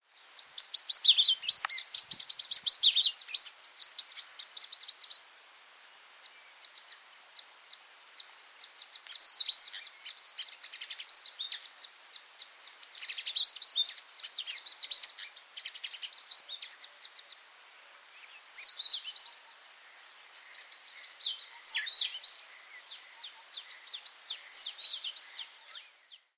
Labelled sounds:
Ashy Flycatcher (Muscicapa caerulescens)
- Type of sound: call, song
- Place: Shaw Park, Bathurst District, Eastern Cape, South Africa
- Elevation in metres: 70
- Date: 2019-10-19 08:53
- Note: Two recording sequences from the same pair near the edge of riverine forest